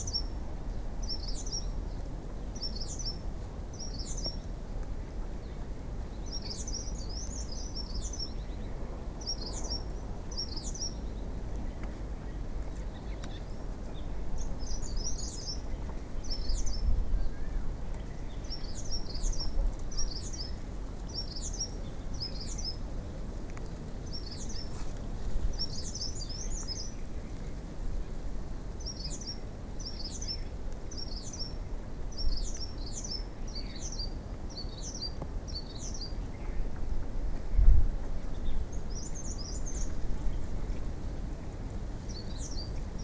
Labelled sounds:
Fire-capped Tit (Cephalopyrus flammiceps)
- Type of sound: song